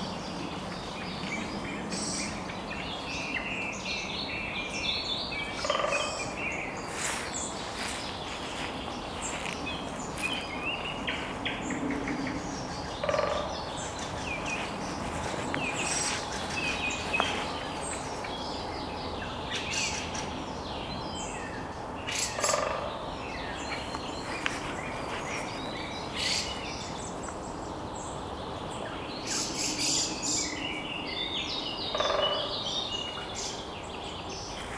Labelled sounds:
Great Spotted Woodpecker (Dendrocopos major)
- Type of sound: drumming